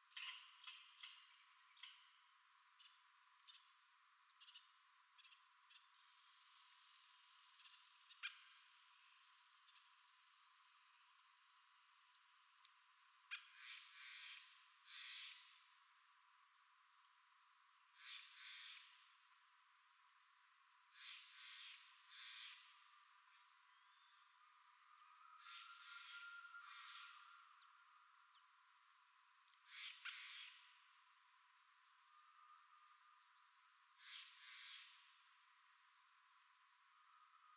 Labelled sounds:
Cooper's Hawk (Accipiter cooperii)